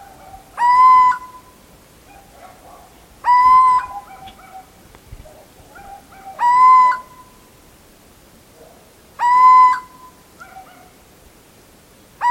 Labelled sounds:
Little Owl (Athene noctua)